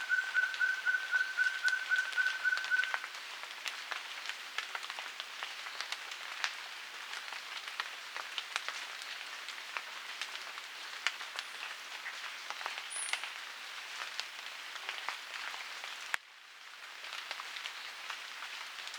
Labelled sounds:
Schwartz's Antthrush (Chamaeza turdina)
- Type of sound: song